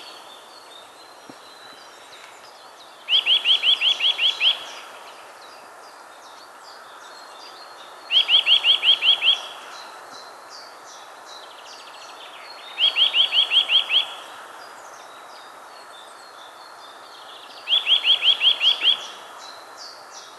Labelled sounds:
Eurasian Nuthatch (Sitta europaea)
- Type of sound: song